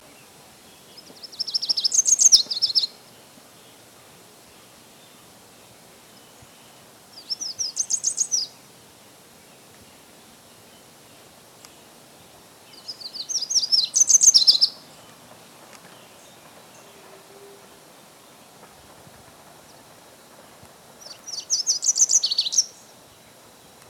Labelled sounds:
Pink-headed Warbler (Cardellina versicolor)
- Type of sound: song
- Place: Ocosingo road, Chiapas, Mexico
- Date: 2003-04-13 08:30
- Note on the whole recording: ID certainty 100%. (Archiv. tape 166 side B track 8 seq. C)